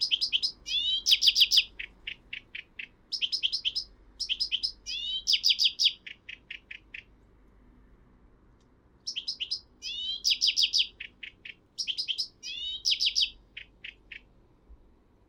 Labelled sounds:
Blyth's Reed Warbler (Acrocephalus dumetorum)
- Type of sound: song